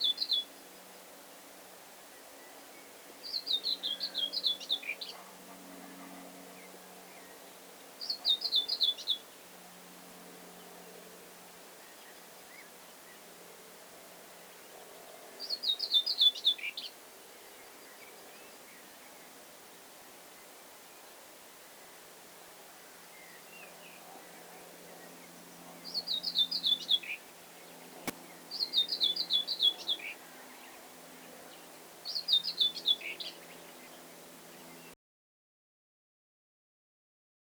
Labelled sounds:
Common Whitethroat (Curruca communis)
- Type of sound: song